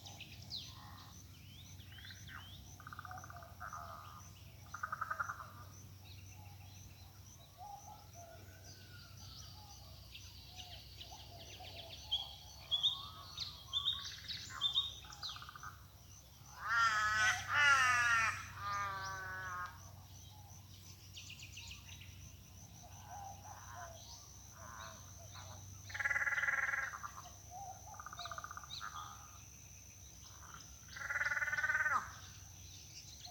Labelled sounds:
Torresian Crow (Corvus orru)